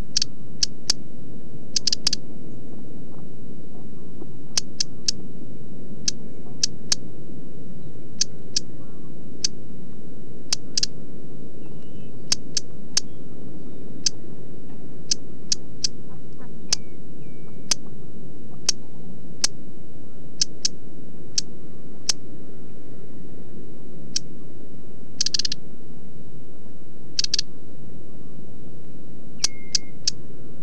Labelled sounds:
Sedge Warbler (Acrocephalus schoenobaenus)
- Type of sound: call